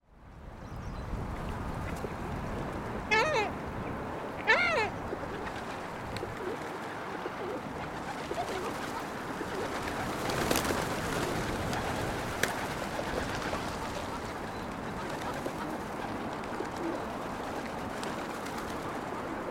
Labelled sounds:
Lesser Black-backed Gull (Larus fuscus)
- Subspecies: graellsii
- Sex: female, male
- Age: adult
- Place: Cork Lough, Cork city, Co. Cork, Ireland
- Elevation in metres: 20
- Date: 2022-04-10 17:04
- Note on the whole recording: Contact calls and duetted long call from an apparent mated pair of adult graellsii Lesser Black-backed Gulls, possibly provoked by defending a source of food